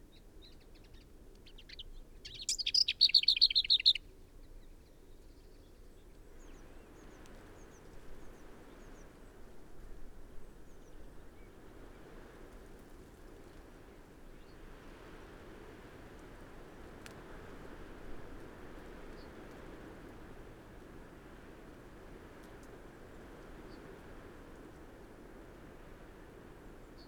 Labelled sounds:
Lesser Whitethroat (Curruca curruca)
- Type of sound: song